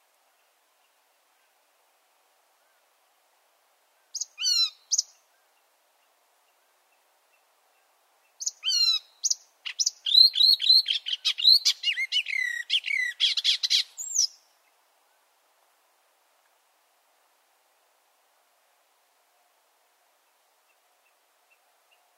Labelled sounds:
Icterine Warbler (Hippolais icterina)
- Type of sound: song